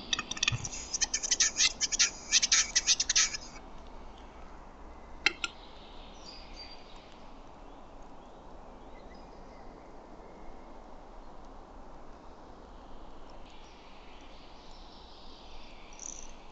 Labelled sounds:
Western Capercaillie (Tetrao urogallus)